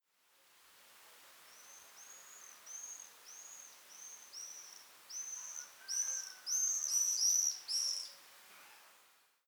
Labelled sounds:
Common Swift (Apus apus)
- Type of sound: flight call
- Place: Gmina Ustrzyki Dolne (near Brzegi Dolne), bieszczadzki, Województwo podkarpackie, Poland
- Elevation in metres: 440
- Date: 2020-07-25 07:55
- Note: Small mountain village, high pass filter 3000 Hz 6 dB, ZOOM H1n